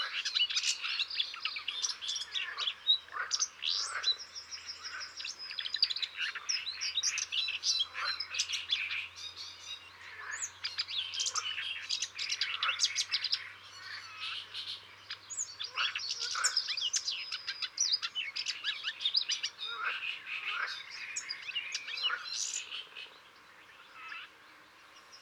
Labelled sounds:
Common Whitethroat (Curruca communis)
- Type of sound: song